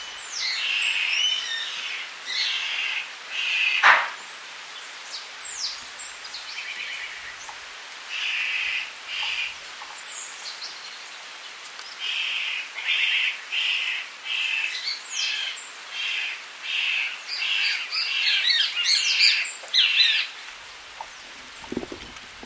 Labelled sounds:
Yellow-headed Caracara (Milvago chimachima)
- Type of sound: alarm call